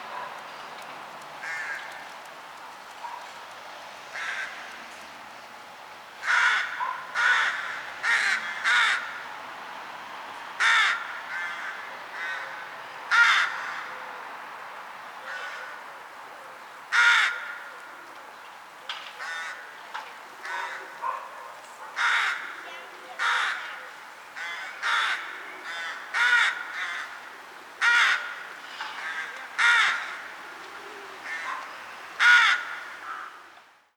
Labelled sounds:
Rook (Corvus frugilegus)
- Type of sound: call